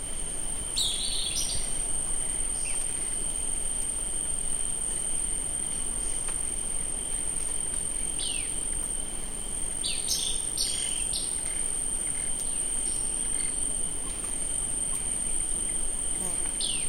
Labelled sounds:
Golden-headed Manakin (Ceratopipra erythrocephala)
- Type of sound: song
- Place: Urucu-Manaus pipeline, Amazonas, Brazil
- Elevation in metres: 30
- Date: 2017-09-09 10:00